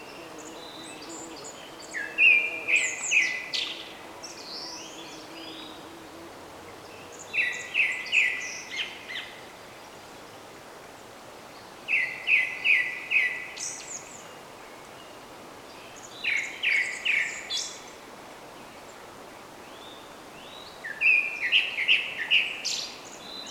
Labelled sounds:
Grey-backed Thrush (Turdus hortulorum)
- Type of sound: song